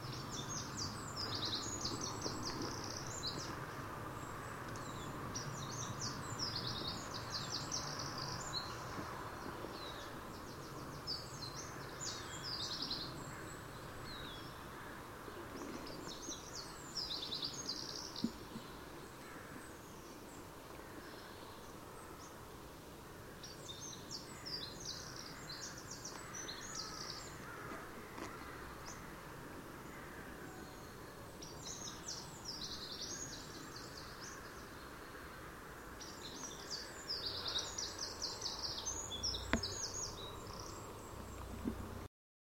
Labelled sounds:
Eurasian Wren (Troglodytes troglodytes)
- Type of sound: song